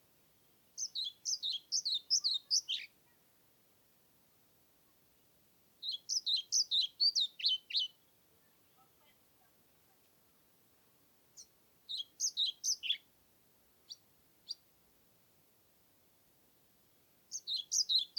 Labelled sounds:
European Pied Flycatcher (Ficedula hypoleuca)
- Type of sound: song